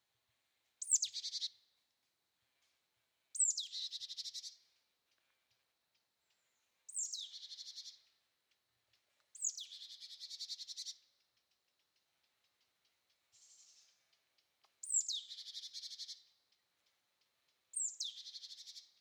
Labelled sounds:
Marsh Tit (Poecile palustris)
- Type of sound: alarm call, call
- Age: adult
- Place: Chassey, Côte-d'Or, Bourgogne-Franche-Comté, France
- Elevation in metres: 340
- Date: 2023-08-13 08:30
- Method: in the hand